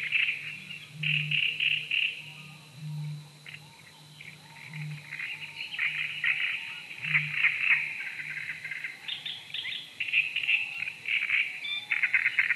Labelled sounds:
Great Reed Warbler (Acrocephalus arundinaceus)
- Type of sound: song